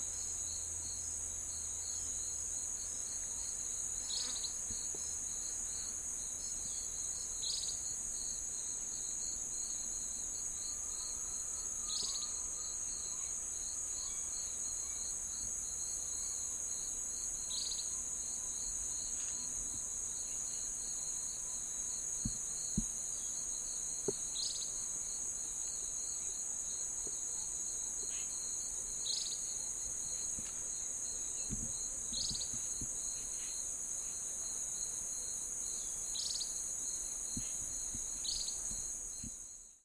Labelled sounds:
Tropical Pewee (Contopus cinereus)
- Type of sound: call